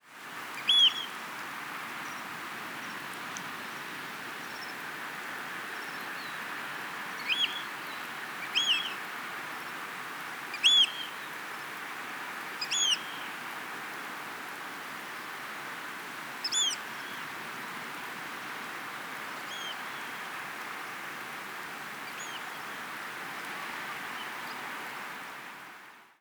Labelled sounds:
Eurasian Oystercatcher (Haematopus ostralegus)
- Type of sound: call, flight call
- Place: Santa Maria (near Tavira), Tavira, Faro, Portugal
- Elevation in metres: 0
- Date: 2019-10-31 10:17